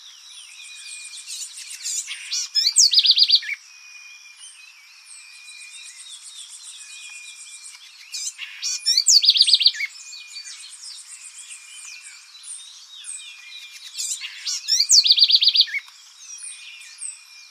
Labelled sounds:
House Wren (Troglodytes aedon)
- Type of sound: song
- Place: Reserva Mangaloma, Pichincha, Ecuador
- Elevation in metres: 850
- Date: 2015-03-31 06:30